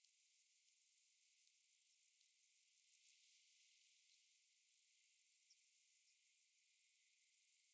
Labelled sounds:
Great Green Bush-cricket (Tettigonia viridissima)
- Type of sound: calling song
- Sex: male
- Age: adult
- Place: Val de Saône, Arbigny, Ain, France
- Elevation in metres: 170
- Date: 2023-06-26 15:00
- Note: Hi ! I think it is Tettigonia viridissima, but waiting validation from an expert Thanks in advance !